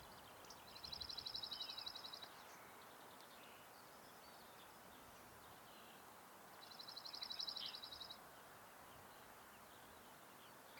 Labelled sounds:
Dark-eyed Junco (Junco hyemalis)
- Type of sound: song
- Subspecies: hyemalis
- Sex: male
- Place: Rattray Head, Aberdeenshire, Scotland, United Kingdom
- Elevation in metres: 10
- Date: 2023-05-10 10:30